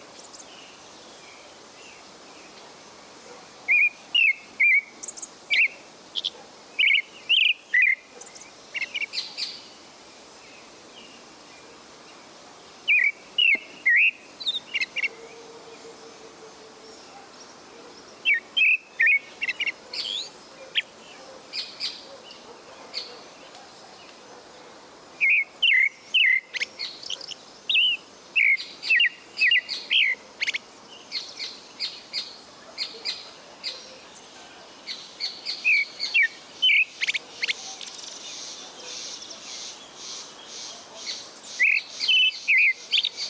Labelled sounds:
Creamy-bellied Thrush (Turdus amaurochalinus)
- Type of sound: song